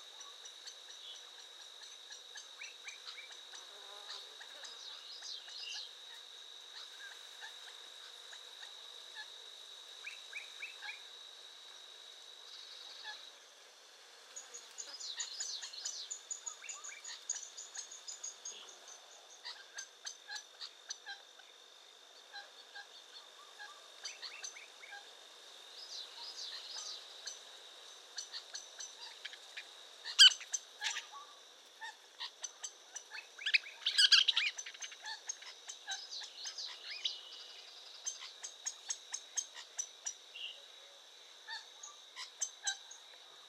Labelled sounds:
Western Kingbird (Tyrannus verticalis)
- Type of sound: call